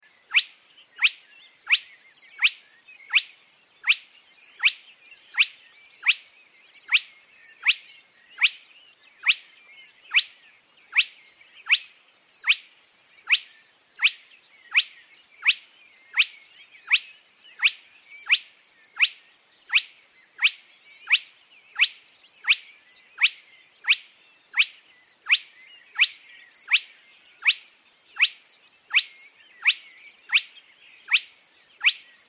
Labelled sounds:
Spotted Crake (Porzana porzana)
- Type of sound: song
- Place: Aasetjoerni, Austrheim, Hordaland, Norway
- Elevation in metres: 15
- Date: 2011-06-10 03:00